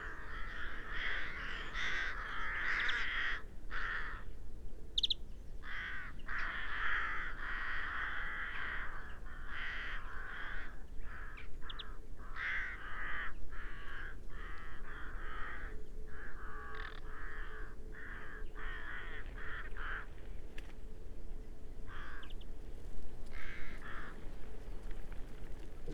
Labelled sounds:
Rook (Corvus frugilegus)